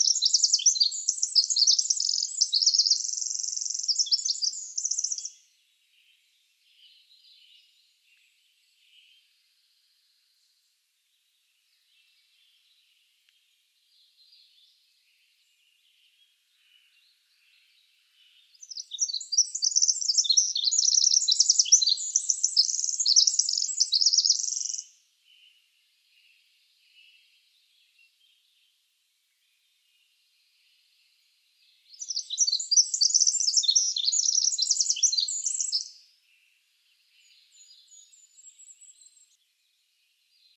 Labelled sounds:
Pacific Wren (Troglodytes pacificus)
- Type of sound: song